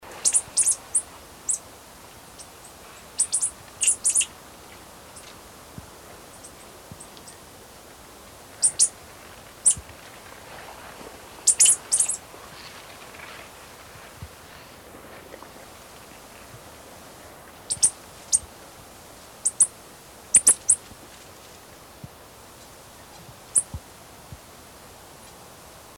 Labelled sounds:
Lacrimose Mountain Tanager (Anisognathus lacrymosus)
- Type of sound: call
- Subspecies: olivaceiceps
- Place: Antioquia: Páramo de Frontino, Colombia
- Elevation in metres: 3500
- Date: 2004-08-06 16:30
- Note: Tape ref. B 210-215